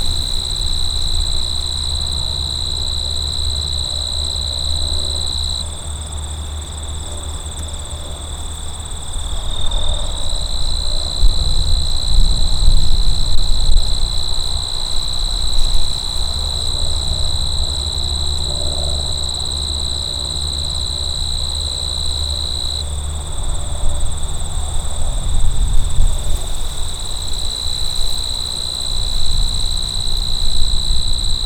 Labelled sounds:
Black-horned tree cricket (Oecanthus nigricornis)
- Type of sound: calling song
- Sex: male
- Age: adult
- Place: Croton Point Park, Croton-on-Hudson, Westchester County, New York, United States
- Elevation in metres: 30
- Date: 2023-09-22 15:25
- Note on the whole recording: Windy and partly cloudy. Ambient temperature may not reflect cricket's temperature